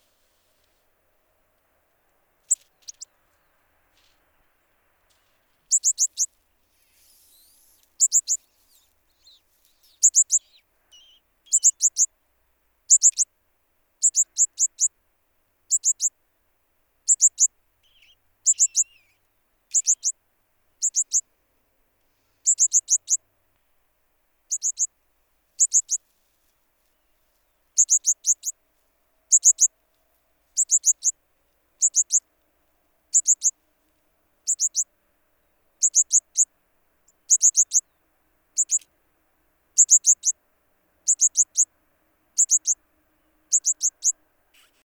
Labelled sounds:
Yellow-bridled Finch (Melanodera xanthogramma)
- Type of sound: call